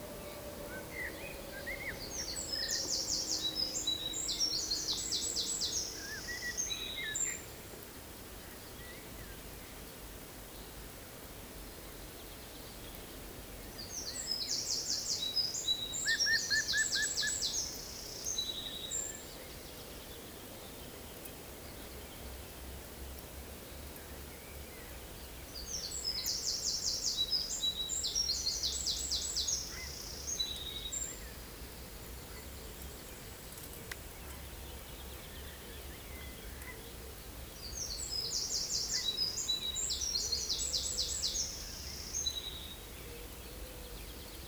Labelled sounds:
European Green Woodpecker (Picus viridis)